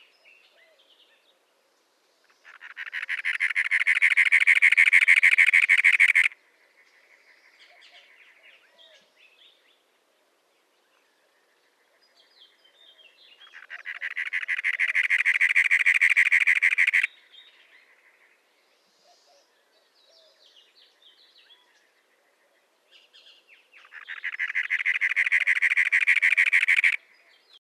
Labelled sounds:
Cactus Wren (Campylorhynchus brunneicapillus)
- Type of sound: song